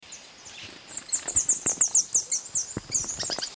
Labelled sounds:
Brassy-breasted Tanager (Tangara desmaresti)
- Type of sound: song
- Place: Araponga, Minas Gerais, Brazil
- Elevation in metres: 950
- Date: 2013-06-01 07:30